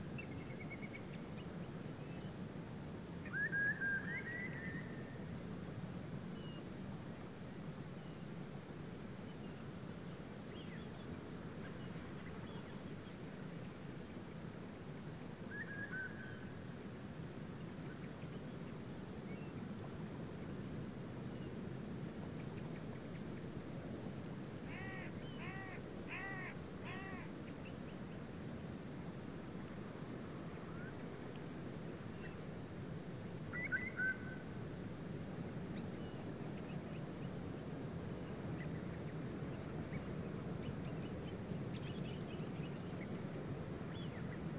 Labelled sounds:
Redwing (Turdus iliacus)
- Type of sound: nocturnal flight call